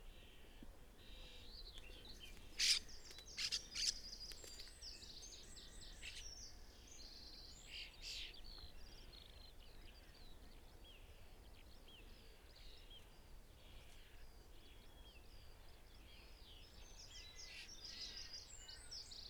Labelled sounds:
Common Starling (Sturnus vulgaris)
- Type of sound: call
- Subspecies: vulgaris
- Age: adult
- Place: Ryedale District, (near Helperthorpe), North Yorkshire, England, United Kingdom
- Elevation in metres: 80
- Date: 2021-05-31
- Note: Starling call ... dpa 4060s in parabolic to MixPre3 ... not edited ... background noise ... being chased by blackbird